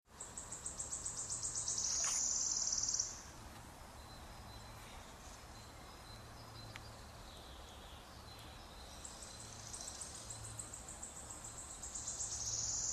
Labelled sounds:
Wood Warbler (Phylloscopus sibilatrix)
- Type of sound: call, flight call, song
- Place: Heiligenberg (Heidelberg), Karlsruhe, Baden-Württemberg, Germany
- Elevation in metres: 440
- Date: 2019-05-23 10:16